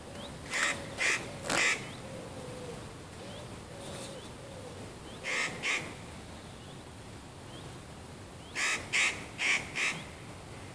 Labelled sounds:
Spotted Nutcracker (Nucifraga caryocatactes)
- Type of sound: call
- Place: Bavaria (near Krailling), Oberbayern, Bayern, Germany
- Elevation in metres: 550
- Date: 2014-07-16 11:00